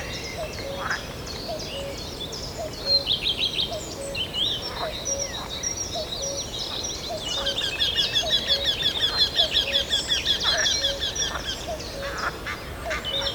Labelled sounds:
Eurasian Wryneck (Jynx torquilla)
- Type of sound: song